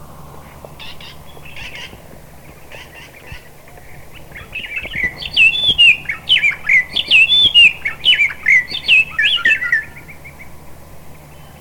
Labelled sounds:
Spotted Palm Thrush (Cichladusa guttata)
- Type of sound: Song
- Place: Samburu Game Reserve, Kenya
- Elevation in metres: 950
- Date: 2000-07-12
- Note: Scold calls at beginning